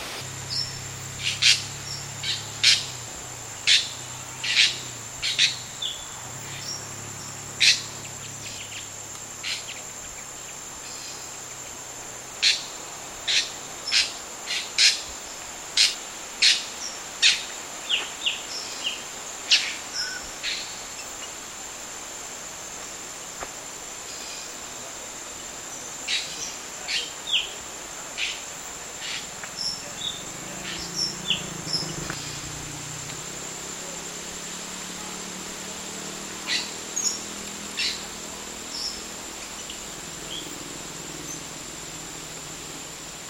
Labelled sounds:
Hair-crested Drongo (Dicrurus hottentottus)
- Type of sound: call
- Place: Tangkoko Nature Reserve, Sulawesi, Indonesia
- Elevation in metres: 10
- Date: 2013-09-20 08:30